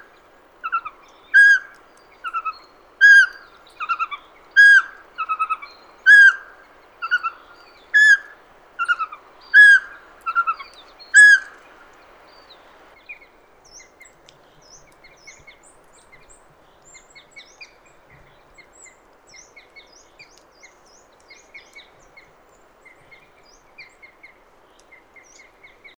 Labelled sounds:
Eurasian Pygmy Owl (Glaucidium passerinum)
- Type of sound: song